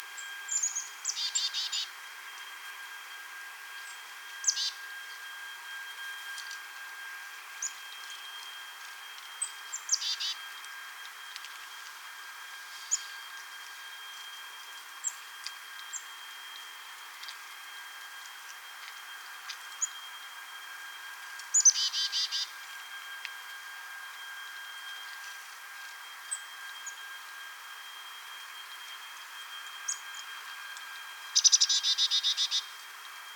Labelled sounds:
Black-capped Chickadee (Poecile atricapillus)
- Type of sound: call
- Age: adult
- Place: Rivers Township (near West Alton), St. Charles County, Missouri, United States
- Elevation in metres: 130
- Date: 2019-12-23 09:52